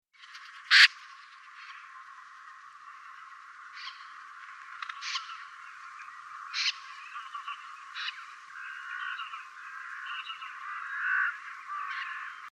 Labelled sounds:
Common Snipe (Gallinago gallinago)
- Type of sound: call
- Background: Zwarte Kraai)
- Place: Achterhaven Zeebrugge, West-Vlaanderen, Belgium
- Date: 2007-11-04 11:30